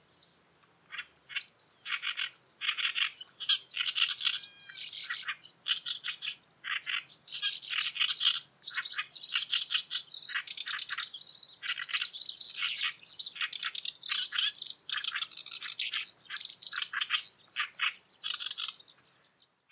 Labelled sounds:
Oriental Reed Warbler (Acrocephalus orientalis)
- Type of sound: song